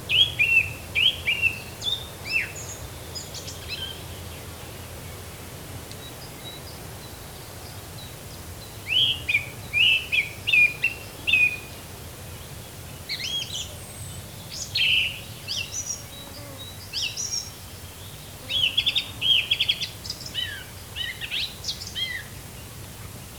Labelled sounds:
Song Thrush (Turdus philomelos)
- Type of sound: song